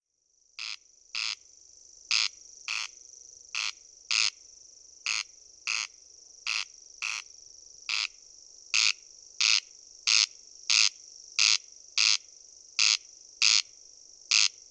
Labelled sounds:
Corn Crake (Crex crex)
- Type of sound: song
- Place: Skäggheden, Falun Municipality, Dalarnas län, Sweden
- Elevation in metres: 140
- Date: 2020-06-02 23:00